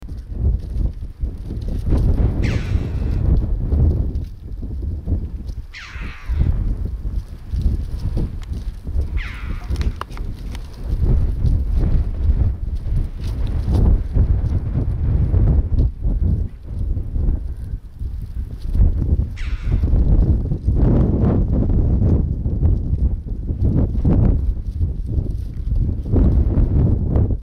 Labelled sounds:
Red-billed Chough (Pyrrhocorax pyrrhocorax)
- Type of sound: flight call
- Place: Gralhas (near Padornelos), Montalegre, Vila Real District, Portugal
- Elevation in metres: 1500
- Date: 2023-11-18 11:00